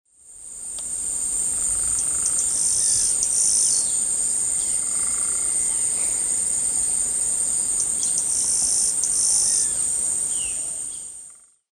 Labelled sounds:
Yellow-browed Sparrow (Ammodramus aurifrons)
- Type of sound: song
- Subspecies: aurifrons
- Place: Orellana: 'Yuturi Lodge', s-bank Río Napo, Ecuador
- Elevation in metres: 220